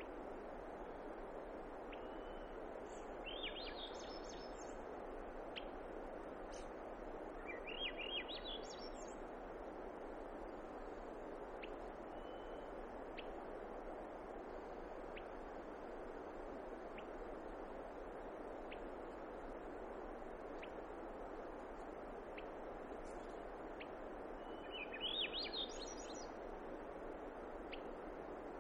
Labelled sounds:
Swainson's Thrush (Catharus ustulatus)
- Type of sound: song